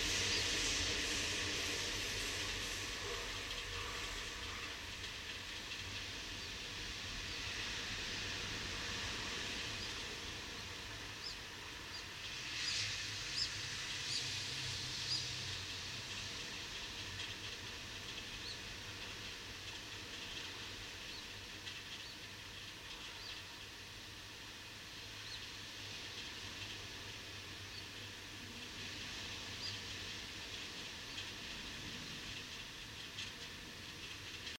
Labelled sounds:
Alpine Swift (Tachymarptis melba)